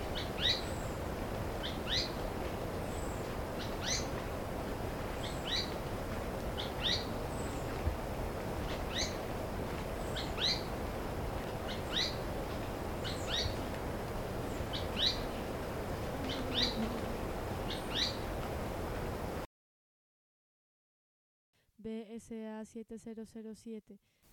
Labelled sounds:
Azara's Spinetail (Synallaxis azarae)